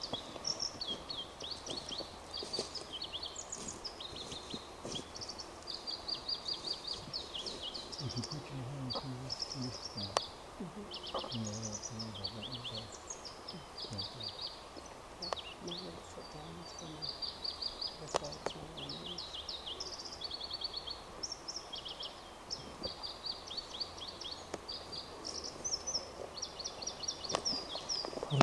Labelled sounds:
Pallas's Leaf Warbler (Phylloscopus proregulus)
- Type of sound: song